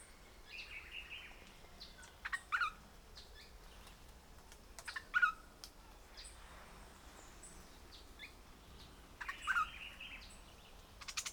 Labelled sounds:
Long-billed Wren (Cantorchilus longirostris)
- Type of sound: call